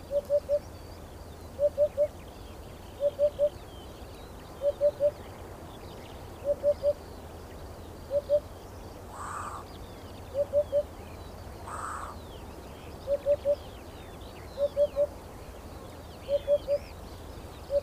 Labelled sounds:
Eurasian Hoopoe (Upupa epops)
- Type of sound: song